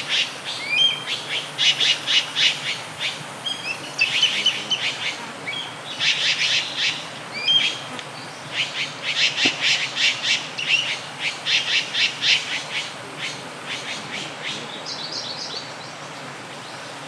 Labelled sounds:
Red-billed Blue Magpie (Urocissa erythroryncha)